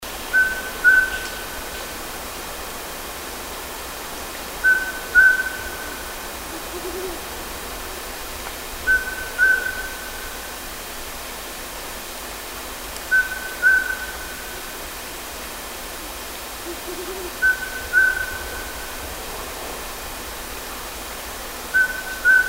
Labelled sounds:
Mountain Scops Owl (Otus spilocephalus)
- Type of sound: song
- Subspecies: spilocephalus
- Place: Zhemgang, Bhutan
- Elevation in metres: 1900
- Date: 2012-11-11 04:00